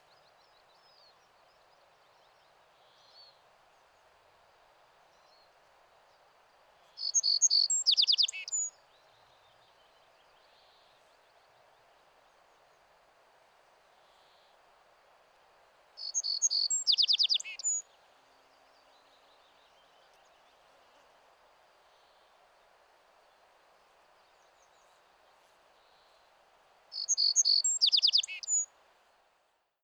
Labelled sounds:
Little Bunting (Emberiza pusilla)
- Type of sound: song